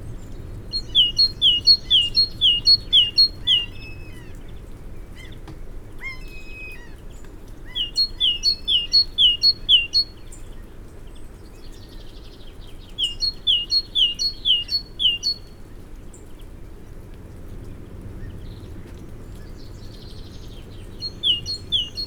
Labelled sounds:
Great Tit (Parus major)
- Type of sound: song